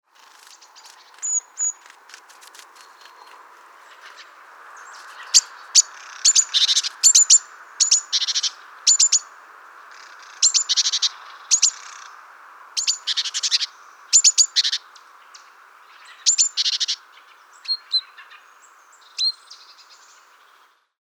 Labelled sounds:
Great Tit (Parus major)
- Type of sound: alarm call, call
- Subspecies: major
- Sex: male
- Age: adult
- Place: Gmina Ruda-Huta (near Hniszów), chełmski, Lubelskie, Poland
- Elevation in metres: 170
- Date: 2021-01-01 13:00